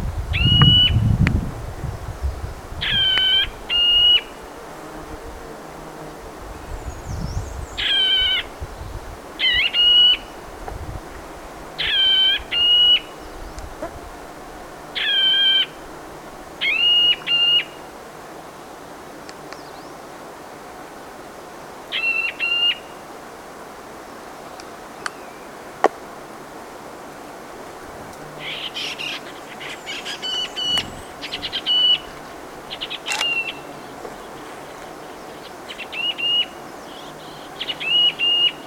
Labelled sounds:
Siberian Nuthatch (Sitta arctica)